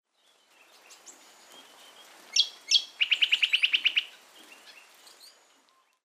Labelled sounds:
Brown Honeyeater (Lichmera indistincta)
- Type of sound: song
- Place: Mareeba Tropical Savanna and Wetland Reserve, Queensland, Australia
- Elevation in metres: 420
- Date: 2015-08-18 16:00